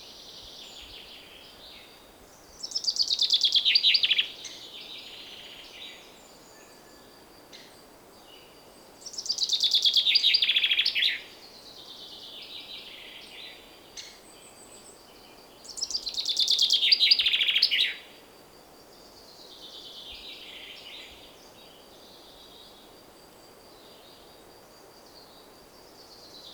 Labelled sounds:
Common Chaffinch (Fringilla coelebs)
- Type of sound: song